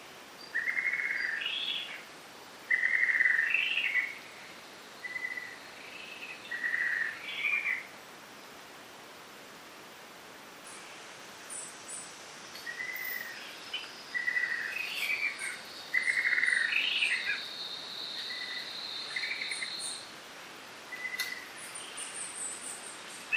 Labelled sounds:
Rusty-winged Antwren (Herpsilochmus frater)
- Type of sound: song
- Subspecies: frater
- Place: ESEC de Murici, Murici-AL, Alagoas, Brazil
- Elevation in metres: 600
- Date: 2022-01-11 12:53